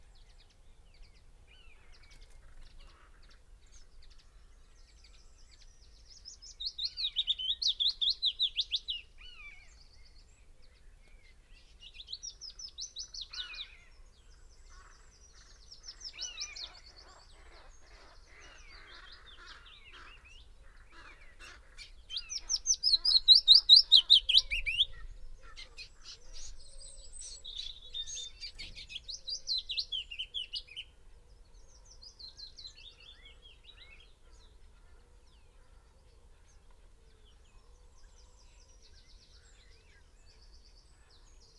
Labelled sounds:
Willow Warbler (Phylloscopus trochilus)
- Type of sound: call, song
- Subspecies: trochilus
- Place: Ryedale District, (near West Lutton), North Yorkshire, England, United Kingdom
- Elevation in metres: 100
- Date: 2020-04-11 06:32